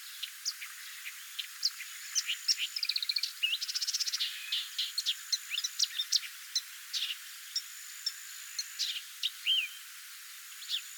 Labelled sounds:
Marsh Warbler (Acrocephalus palustris)
- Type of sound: song